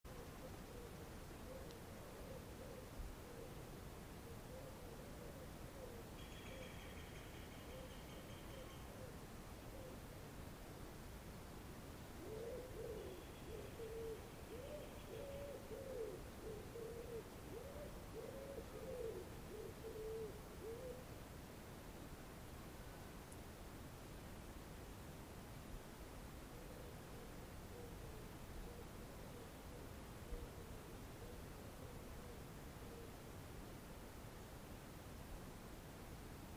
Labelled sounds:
Common Wood Pigeon (Columba palumbus)
- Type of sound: song
- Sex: male
- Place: dehesa tornero, coria del río, sevilla, andalucía, Spain
- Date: 2015-06-24
- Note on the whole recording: Near the night. A fores principally with pine trees but many trees and bushes too. Al anochecer. Un bosque principalmente de pinos pero con otros árboles y arbustos también